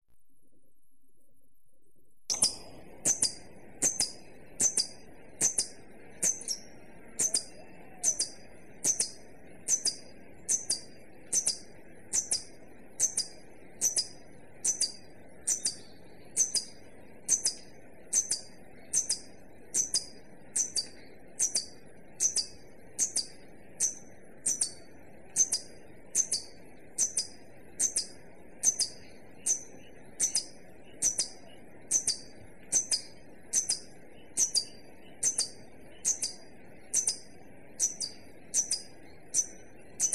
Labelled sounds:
Lesser Violetear (Colibri cyanotus)
- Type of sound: call
- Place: Bellavista, Pichincha, Ecuador
- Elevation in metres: 2300
- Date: 2013-03-06 16:30